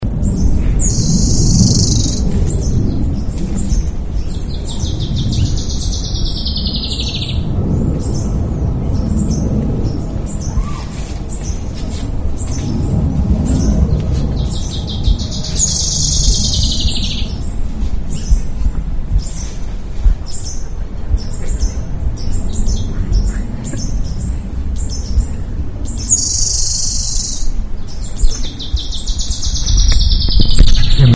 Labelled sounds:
White-sided Flowerpiercer (Diglossa albilatera)
- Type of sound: song
- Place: Parque Natural Chicaque, Colombia
- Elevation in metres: 2200
- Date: 2009-08-08 10:00